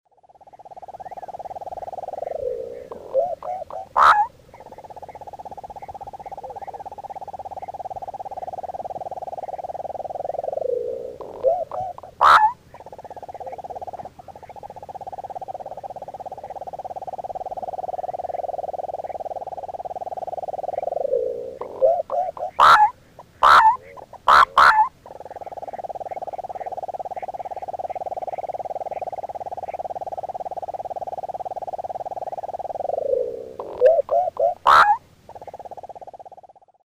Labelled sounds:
Sand-colored Nighthawk (Chordeiles rupestris)
- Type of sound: song
- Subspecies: rupestris
- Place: Loreto/Ucayali: Río Ucayali, ca. 60 km N of Pucallpa, Peru
- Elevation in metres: 150